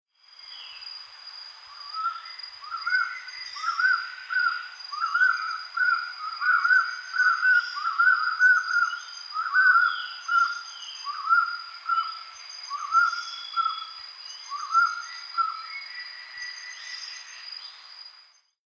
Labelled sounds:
Collared Puffbird (Bucco capensis)
- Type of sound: song
- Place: Allpahuayo - Mishana Reserve, Loreto, Peru
- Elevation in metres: 120
- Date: 2010-07-21 06:00